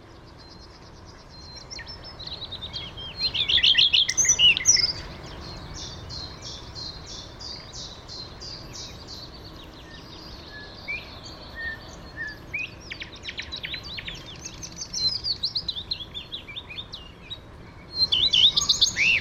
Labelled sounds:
Common Redstart (Phoenicurus phoenicurus)
- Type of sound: song